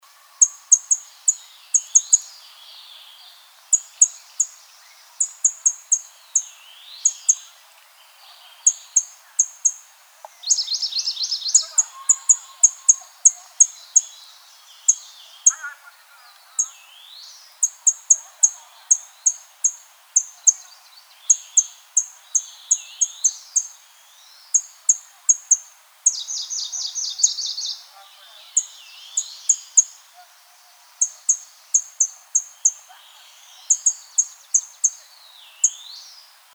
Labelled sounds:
Buff-barred Warbler (Phylloscopus pulcher)
- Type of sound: call
- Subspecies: pulcher
- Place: Wawu Shan (summit), Sichuan, China
- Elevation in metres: 2700
- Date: 2006-05-03 10:30